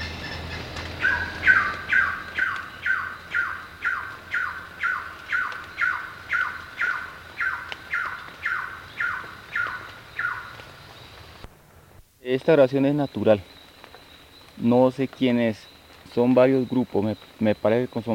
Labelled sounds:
Chestnut Wood Quail (Odontophorus hyperythrus)
- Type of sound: song
- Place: Colombia Reserva privada Yotoco, Yotoco, Valle del Cauca 1400 a, Colombia
- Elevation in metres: 1600
- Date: 2003-02-11